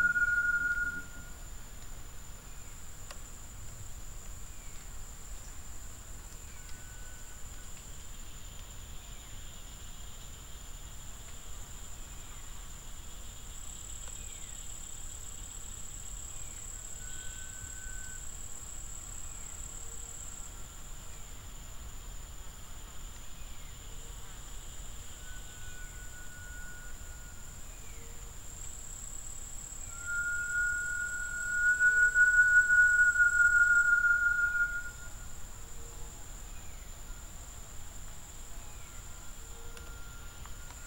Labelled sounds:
Brazilian Tinamou (Crypturellus strigulosus)
- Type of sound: song